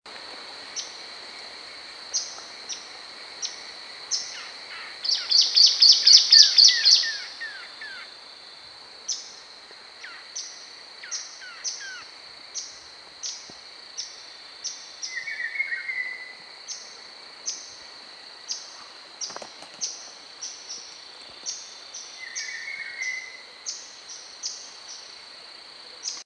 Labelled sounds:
Black-faced Prinia (Prinia melanops)
- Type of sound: call, song
- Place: Mubwindi trail, Ruhija, Bwindi Impenetrable Forest, Uganda
- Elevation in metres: 2200
- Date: 2012-09-08 11:00
- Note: Call notes followed by a short burst of song and back to call notes